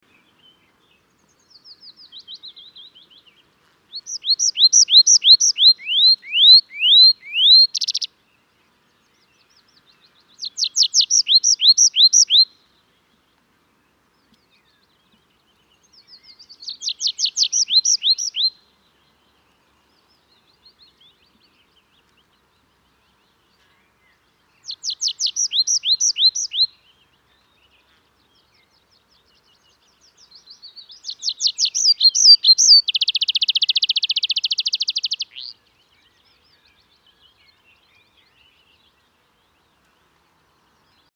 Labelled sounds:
Tree Pipit (Anthus trivialis)
- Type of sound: song
- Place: Cormaranche-en-Bugey, Ain, Auvergne-Rhône-Alpes, France
- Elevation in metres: 800
- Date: 2017-04-22 11:30
- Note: Chanteur en vol et posé au sol ou sur un arbuste. Ici il s'agit de saules